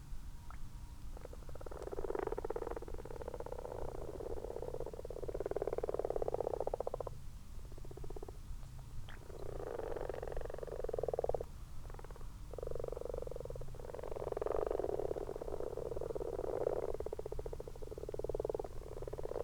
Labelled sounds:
Common Frog (Rana temporaria)
- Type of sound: advertisement call